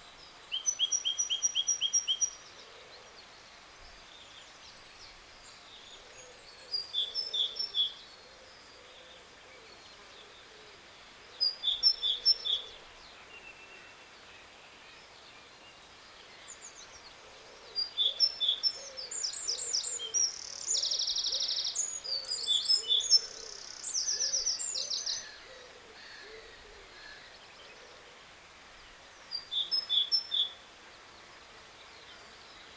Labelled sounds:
Great Tit (Parus major)